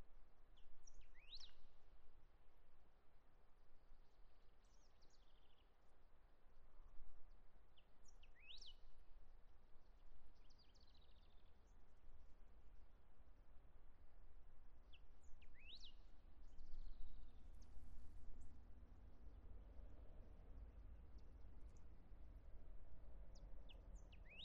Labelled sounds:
Golden-billed Saltator (Saltator aurantiirostris)
- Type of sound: song